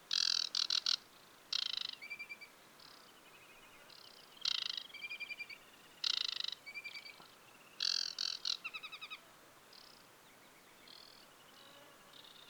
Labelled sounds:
Aquatic Warbler (Acrocephalus paludicola)
- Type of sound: song